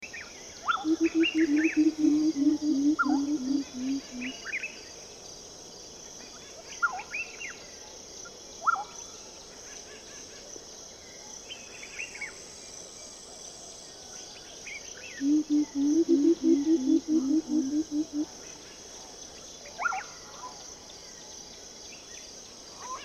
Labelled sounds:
Coppery-tailed Coucal (Centropus cupreicaudus)
- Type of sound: duet, song
- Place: Mwekera Forestry College, Kitwe, Copperbelt, Zambia
- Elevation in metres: 1200
- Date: 2023-11-19